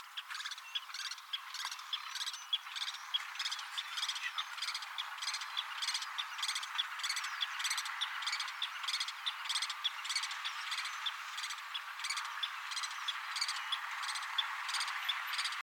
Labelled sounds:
Usambiro Barbet (Trachyphonus usambiro)
- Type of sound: song
- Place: Bariadi, Shinyanga Region, Tanzania
- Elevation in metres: 1600
- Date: 2018-06-12 08:30